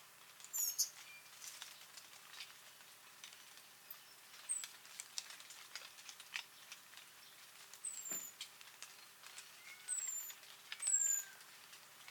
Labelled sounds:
Brown-streaked Flycatcher (Muscicapa williamsoni)
- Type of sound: call